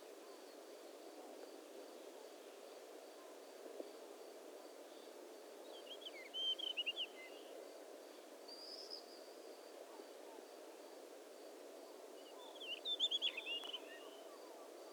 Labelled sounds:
Blue Rock Thrush (Monticola solitarius)